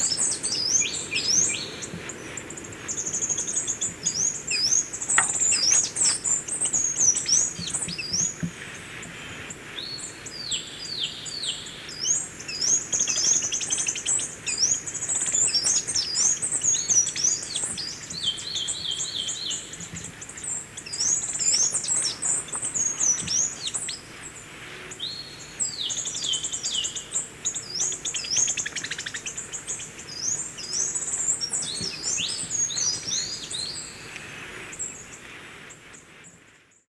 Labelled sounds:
Black-capped Hemispingus (Kleinothraupis atropileus)
- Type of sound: call